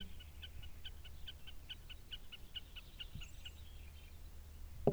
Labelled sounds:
Common Snipe (Gallinago gallinago)
- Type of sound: song
- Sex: male
- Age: adult
- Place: Pico Gaspar, Angra do Heroísmo, Azores, Portugal
- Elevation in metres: 550
- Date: 2023-07-17 18:28